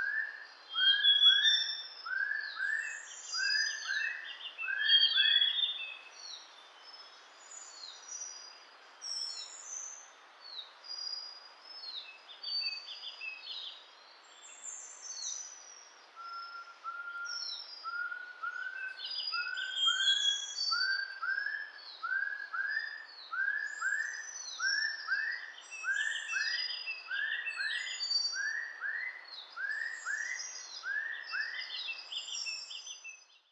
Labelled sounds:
Rufous-throated Partridge (Arborophila rufogularis)
- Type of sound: song